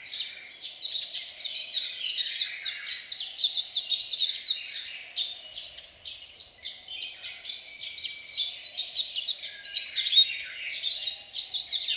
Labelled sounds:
Swinhoe's White-eye (Zosterops simplex)
- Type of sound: dawn song